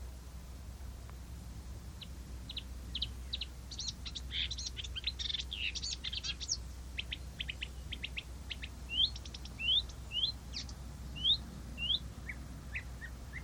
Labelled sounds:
Marsh Warbler (Acrocephalus palustris)
- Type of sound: imitation, song
- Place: Hanover Region (near Uetze), Niedersachsen, Germany
- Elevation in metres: 50
- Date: 2021-07-18 07:55
- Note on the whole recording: Tascam DR-05X – recording not modified. Recorded in ground herbal layer